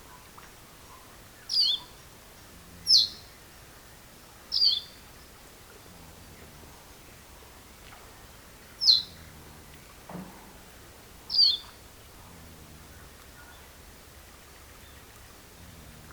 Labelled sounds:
Common Reed Bunting (Emberiza schoeniclus)